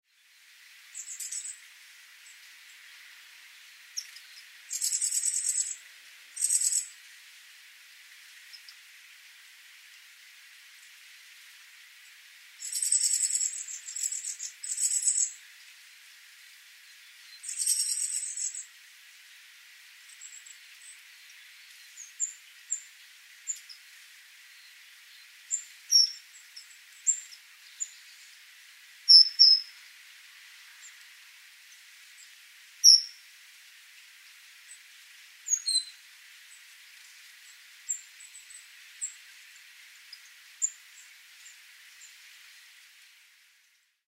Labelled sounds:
Great Tit (Parus major)
- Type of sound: begging call, call
- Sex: female, male
- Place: Zuidoost Singelsgracht e.o., Den Haag, ZH, Netherlands
- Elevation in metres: 0
- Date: 2013-06-21 06:10
- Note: Begging calls of resident female with wing shivering. At feeding station. After 0:20 other calls by both mates. Recording distance c.1m